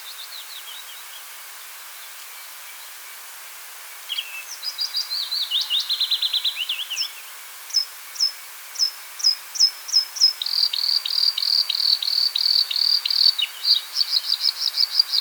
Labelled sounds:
Bluethroat (Luscinia svecica)
- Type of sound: song